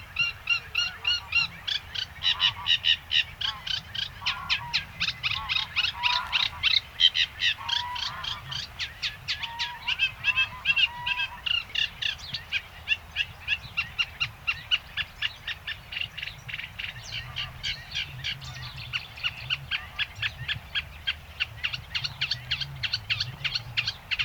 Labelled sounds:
Eurasian Reed Warbler (Acrocephalus scirpaceus)
- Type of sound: song